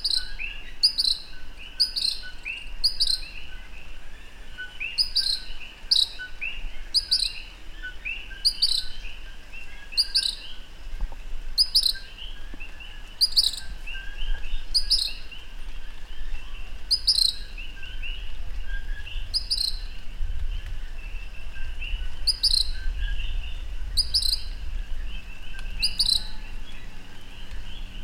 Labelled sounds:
Grey Kingbird (Tyrannus dominicensis)
- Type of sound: song